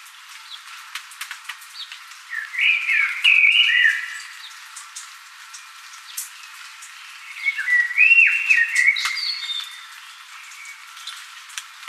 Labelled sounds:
Common Blackbird (Turdus merula)
- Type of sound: song